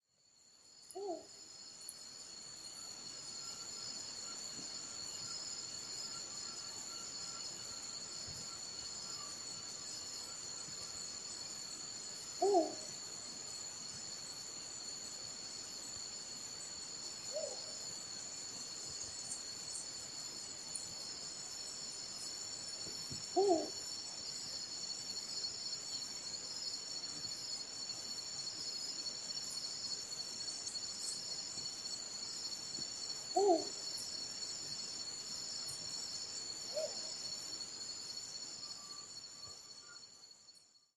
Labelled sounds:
Black-banded Owl (Strix huhula)
- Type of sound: call
- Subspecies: albomarginata
- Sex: female, male
- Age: adult
- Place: Ruta Nacional 101, A. S. Domingo chico, departamento Iguazú, Misiones, Argentina
- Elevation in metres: 260
- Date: 2021-01-04 21:00
- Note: Una pareja vocalizando, un individuo en estrato medio, el otro en estrato alto, a 20 metros aproximadamente uno de otro, en borde de selva con vegetación cerrada con presencia de Palo Rosa (Aspidosperma polyneuron)